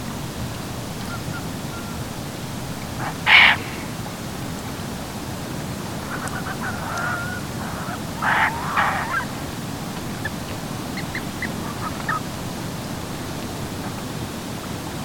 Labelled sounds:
Eurasian Curlew (Numenius arquata)
- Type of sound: call
- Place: Ireland (near Ballyvoge), Cork, County Cork, Ireland
- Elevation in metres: 50
- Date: 2021-07-21 02:00